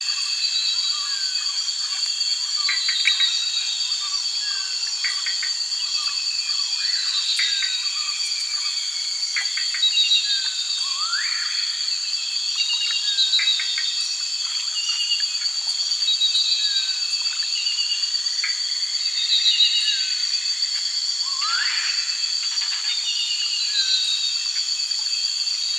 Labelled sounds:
Collared Puffbird (Bucco capensis)
- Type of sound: song
- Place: Sani lodge, Napo, Ecuador
- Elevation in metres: 220
- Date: 2012-04-02 5:50